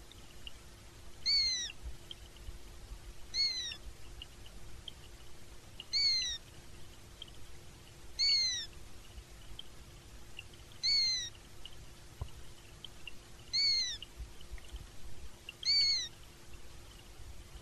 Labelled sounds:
Many-striped Canastero (Asthenes flammulata)
- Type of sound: call